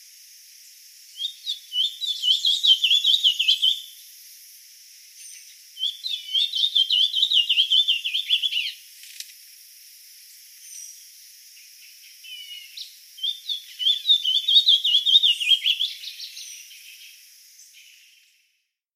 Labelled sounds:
Olive-crowned Yellowthroat (Geothlypis semiflava)
- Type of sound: song
- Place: Un Poco del Choco, Pichincha, Ecuador
- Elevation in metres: 1200
- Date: 2014-11-25 13:00